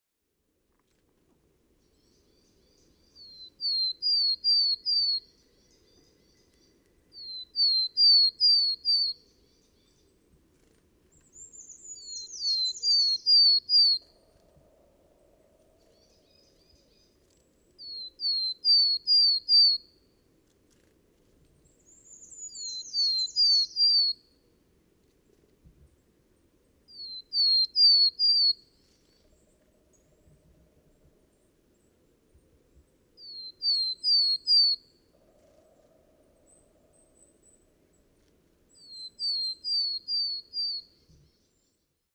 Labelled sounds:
Willow Tit (Poecile montanus)
- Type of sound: song
- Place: Åstarpe mosse, Skåne County, Sweden
- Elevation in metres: 190
- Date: 2022-03-20 08:30